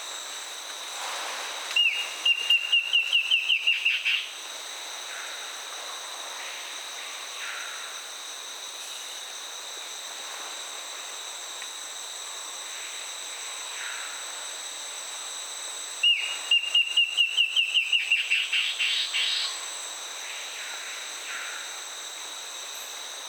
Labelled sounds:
Manicore Warbling Antbird (Hypocnemis rondoni)
- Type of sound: song